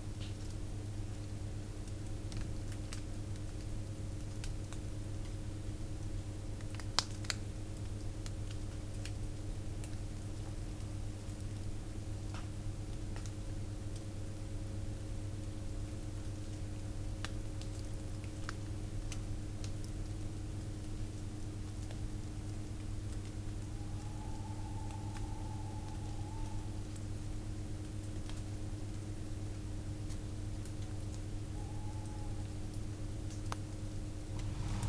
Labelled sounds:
Tawny Owl (Strix aluco)
- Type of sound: call